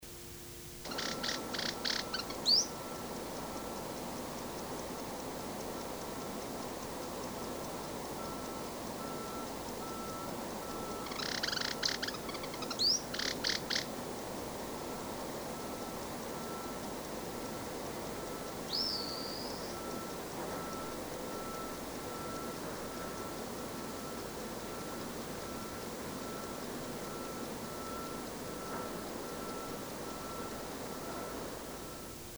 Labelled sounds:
Golden-browed Chat-Tyrant (Silvicultrix pulchella)
- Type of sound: call, excited calls
- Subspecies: pulchella
- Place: Peru Cusco: 'Inca Trail' between Wynnawaynu and Machu Picchu, Peru
- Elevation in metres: 2600
- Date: 1983-07-13